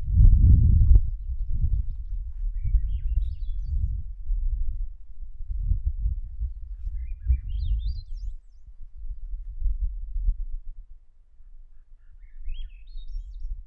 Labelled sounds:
Swainson's Thrush (Catharus ustulatus)
- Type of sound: song